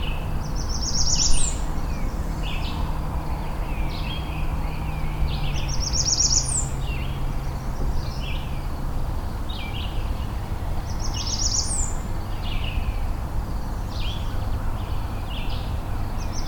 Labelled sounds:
American Redstart (Setophaga ruticilla)
- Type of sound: song
- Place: Michigan, St. Clair County, United States
- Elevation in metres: 250
- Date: 2008-06-03
- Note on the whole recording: Road noise in background